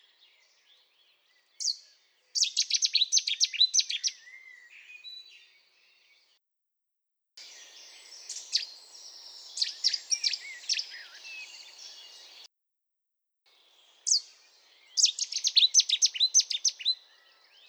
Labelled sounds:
Cetti's Warbler (Cettia cetti)
- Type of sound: song
- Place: Arrondissement de Bernay (near Foulbec), Eure, Normandie, France
- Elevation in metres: 0
- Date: 2022-05-16 21:30
- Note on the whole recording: Tascam DR05X and Dodotronic parabole. Compilation